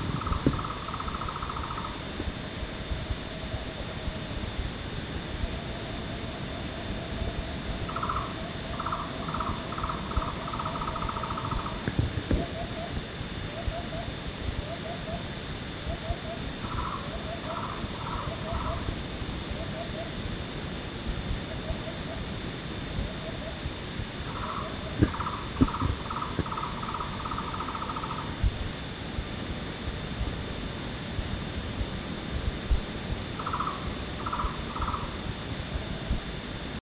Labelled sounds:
Flame-fronted Barbet (Psilopogon armillaris)
- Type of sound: call